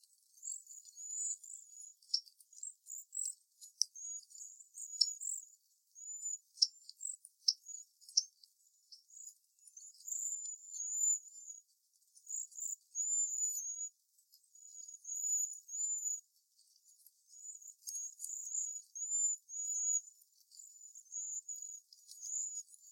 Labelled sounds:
Cedar Waxwing (Bombycilla cedrorum)
- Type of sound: call, flock calls
- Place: Balcones District Park, Austin, Travis, Texas, United States
- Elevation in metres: 220
- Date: 2013-02-16 09:50